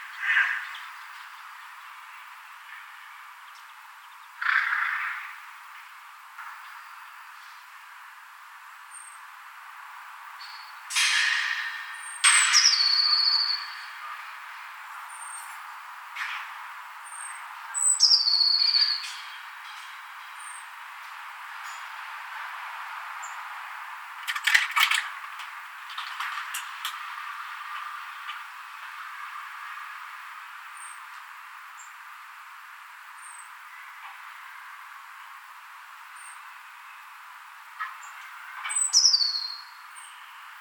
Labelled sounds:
Eurasian Blue Tit (Cyanistes caeruleus)